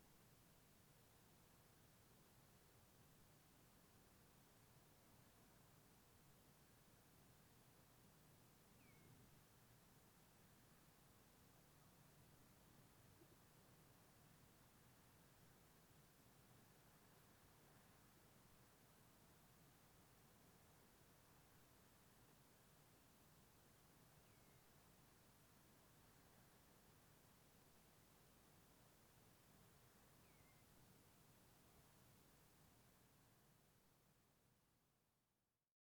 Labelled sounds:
Common Redshank (Tringa totanus)
- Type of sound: nocturnal flight call